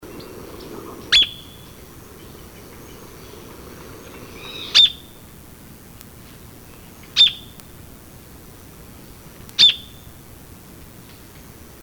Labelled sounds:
Zeledon's Antbird (Percnostola zeledoni)
- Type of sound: call
- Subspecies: berlepschi
- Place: Santo Domingo: 'Tinalandia', Ecuador
- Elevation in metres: 850
- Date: 1992-09-17 08:00